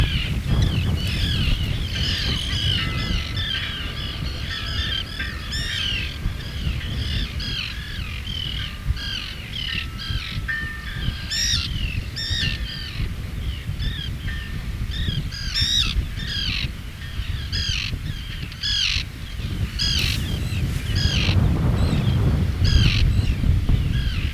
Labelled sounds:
Forster's Tern (Sterna forsteri)
- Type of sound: begging call, call
- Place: Sandy Hook, Monmouth Co., NJ, United States
- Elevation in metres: 0
- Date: 2019-08-09 08:00
- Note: Long Call, Keer